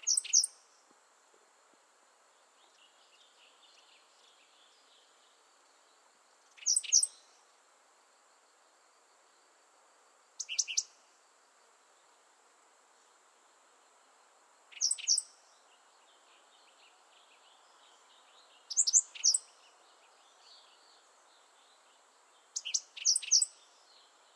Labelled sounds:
Five-striped Sparrow (Amphispizopsis quinquestriata)
- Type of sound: song